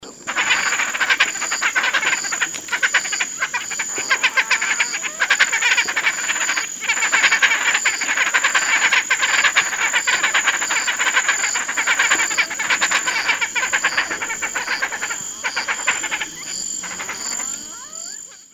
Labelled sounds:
Chaco Chachalaca (Ortalis canicollis)
- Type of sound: call
- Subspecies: pantanalensis
- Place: Aquidauana. Fazenda Aguapé, Brazil
- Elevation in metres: 128
- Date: 2004-07-14 17:00
- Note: Rough pasture in cerrado, beside gallery forest along a lake. Calls by several birds in a tree